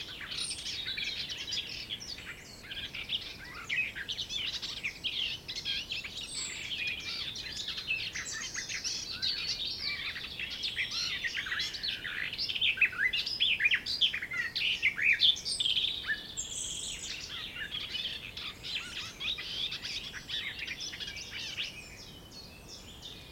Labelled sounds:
Garden Warbler (Sylvia borin)
- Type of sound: song